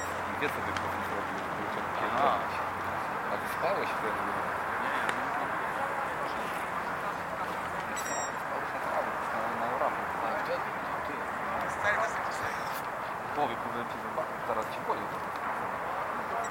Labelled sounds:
Long-eared Owl (Asio otus)
- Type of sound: call